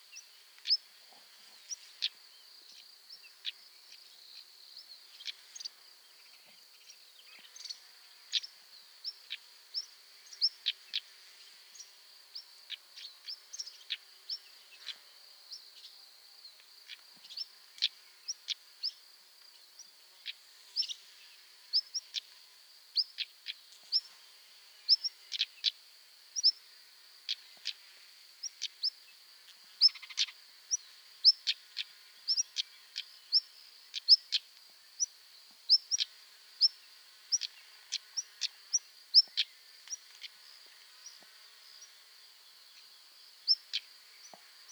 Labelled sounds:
European Stonechat (Saxicola rubicola)
- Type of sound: alarm call, call
- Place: Puimoisson, Alpes-de-Haute-Provence, Provence-Alpes-Côte d'Azur, France
- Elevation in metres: 650
- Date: 2018-06-17 06:30